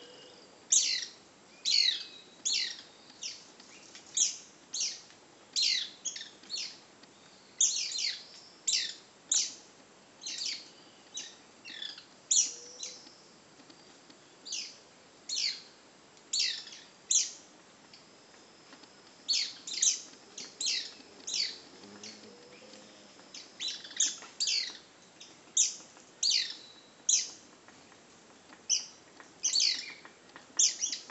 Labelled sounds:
White-bearded Manakin (Manacus manacus)
- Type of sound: call